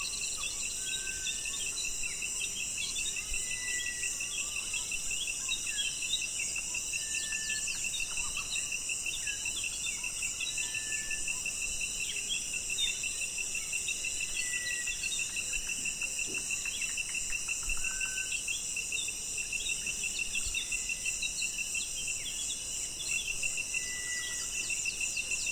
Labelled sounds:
Brown Illadopsis (Illadopsis fulvescens)
- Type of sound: song
- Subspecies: gularis
- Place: Parc National de la Forêt de Taï, Ivory Coast
- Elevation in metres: 130
- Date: 2015-03-03 09:00
- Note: Song lasting for long minutes, coming from a bushy area on the edge of the forest